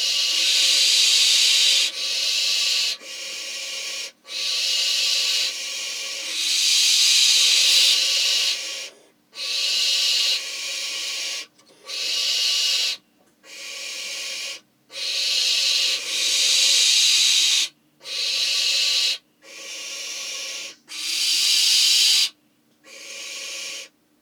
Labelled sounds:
Western Barn Owl (Tyto alba)
- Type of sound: begging call